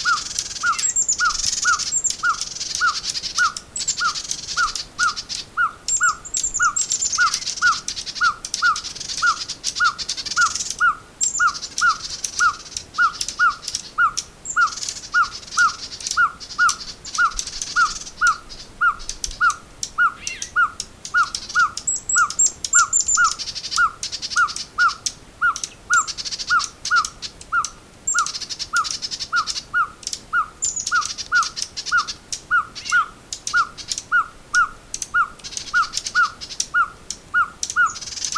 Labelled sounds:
Mountain Pygmy Owl (Glaucidium gnoma)
- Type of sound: song